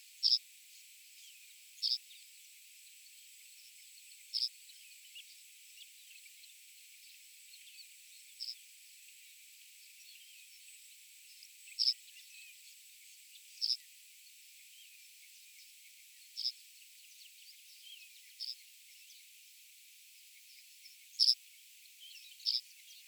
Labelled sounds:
Malindi Pipit (Anthus melindae)
- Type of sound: call